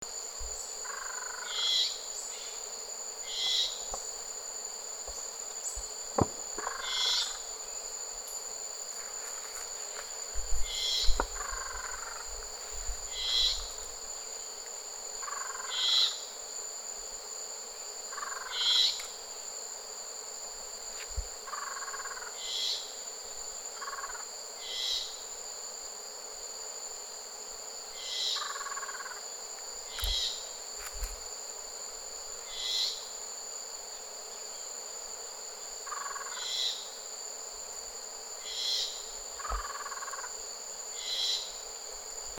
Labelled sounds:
Chivi Vireo (Vireo chivi)
- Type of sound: call
- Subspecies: chivi
- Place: Porto Seguro, Bahia, Brazil
- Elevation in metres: 80
- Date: 2016-05-01 07:00
- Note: FCF01633 - Fonoteca Casa da Floresta